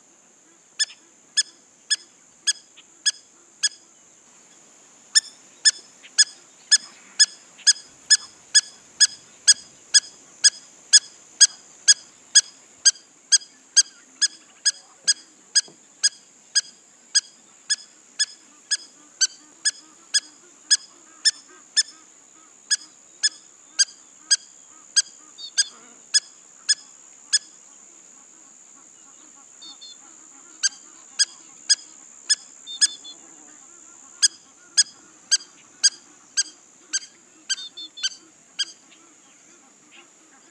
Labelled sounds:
Spur-winged Lapwing (Vanellus spinosus)
- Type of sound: call